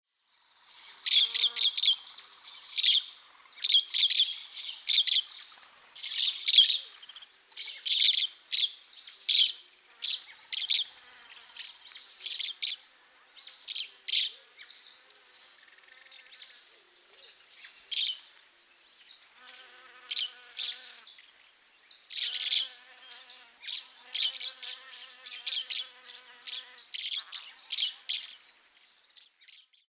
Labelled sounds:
Mountain Parakeet (Psilopsiagon aurifrons)
- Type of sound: call
- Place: Cabanaconde, Caylloma, Arequipa, Peru
- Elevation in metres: 3300
- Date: 2016-12-13